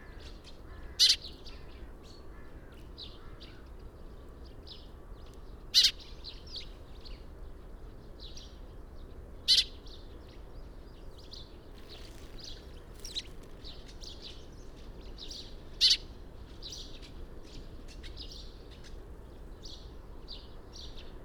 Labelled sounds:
Eurasian Tree Sparrow (Passer montanus)